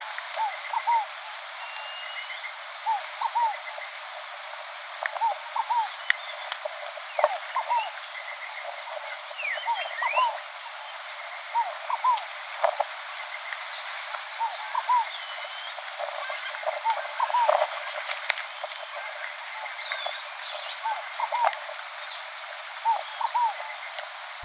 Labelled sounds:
Scaled Dove (Columbina squammata)
- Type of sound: song
- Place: Bachaquero, Venezuela
- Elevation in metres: 0
- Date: 2011-03-18 11:00